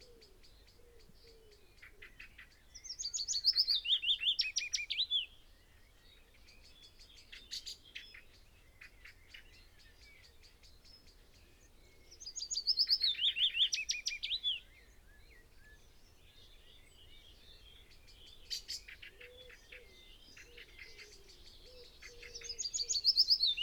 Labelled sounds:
Willow Warbler (Phylloscopus trochilus)
- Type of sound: song
- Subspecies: trochilus
- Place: Ryedale District, (near West Lutton), North Yorkshire, England, United Kingdom
- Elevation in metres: 90
- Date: 2021-05-17 06:29